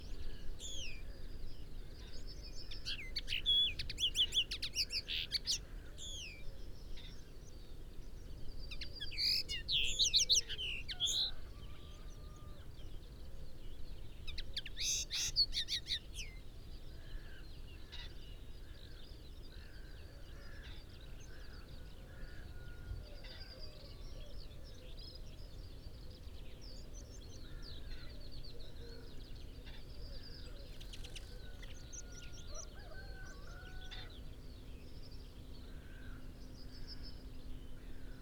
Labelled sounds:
Common Linnet (Linaria cannabina)
- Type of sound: song
- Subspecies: cannabina
- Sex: male
- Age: adult
- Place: Ryedale District, (near Helperthorpe), North Yorkshire, England, United Kingdom
- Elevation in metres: 80
- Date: 2021-02-20 07:53
- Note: Linnet song ... dpa 4060s in parabolic on tripod to MixPre3 ... not edited ... background noise